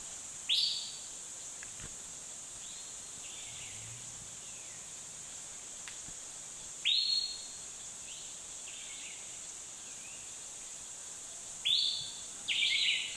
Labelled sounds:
Sombre Greenbul (Andropadus importunus)
- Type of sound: call